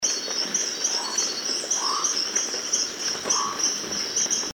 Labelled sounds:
Blackish Nightjar (Nyctipolus nigrescens)
- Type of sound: call
- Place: Cristalino Jungle Lodge, MT, Brazil
- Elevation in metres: 260
- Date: 2003-11-26 04:48
- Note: terra firme forest edge